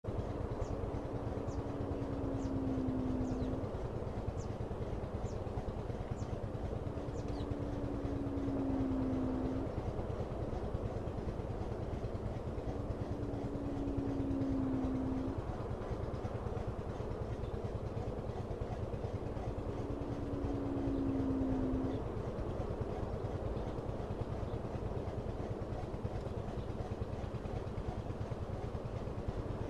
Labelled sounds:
Common Buttonquail (Turnix sylvaticus)
- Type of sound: song
- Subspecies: sylvaticus
- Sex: female
- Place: sidi moussa-oualidia, el jadida, marruecos, Morocco
- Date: 2017-06-21
- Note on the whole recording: Unas vocalizaciones algo atípicas de la hembra primera. En la parcela donde grabé el día 21 de junio se dio la atípica circunstancia de que había dos hembras de torillo cantando a la vez pues sus territorios eran anexos el uno al otro. Ignoro si cuando las poblaciones de esta especie estaban sanas esa situación era o no más frecuente, pero a día de hoy no lo es en absoluto. Coloqué dos grabadoras intentando que cada uno de los aparatos coincidieran cerca del cantadero de cada uno de los ejemplares. Por desgracia hay motores de gasolina cercanos que los lugareños utilizan para accionar bombas de agua con las que regar sus parcelas de cultivo, pero el audio tiene el suficiente interés ornitológico como para subirlo a la web aun con un fuerte filtraje el cual, por otra parte, no parece afectar al canto demasiado debido a su concreto rango de frecuencia sonora. El torillo andaluz tiene una interesante inversión en los papeles sexuales poco frecuente en las aves, ya que la hembra, que es más colorida y casi un tercio mayor que el macho, canta y defiende el territorio mientras que él es quien incuba y cuida de los polluelos